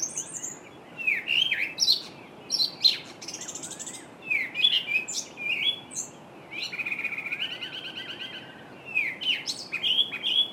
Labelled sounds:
Cape Robin-Chat (Cossypha caffra)